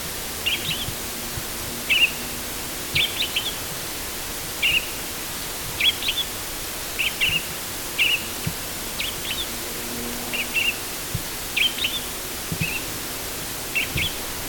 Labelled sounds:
Purple Finch (Haemorhous purpureus)
- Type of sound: song